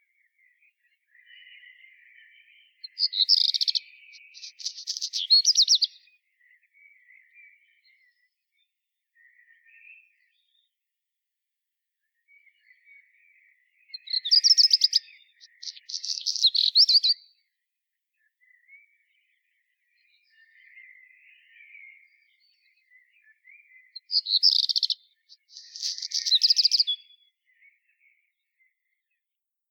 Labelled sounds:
Black Redstart (Phoenicurus ochruros)
- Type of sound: song